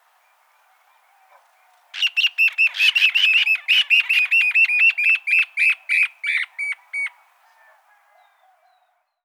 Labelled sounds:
Pacific Hornero (Furnarius cinnamomeus)
- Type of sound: duet
- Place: Vilcabamba, Loja, Ecuador
- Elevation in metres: 1600
- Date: 2023-10-23 08:00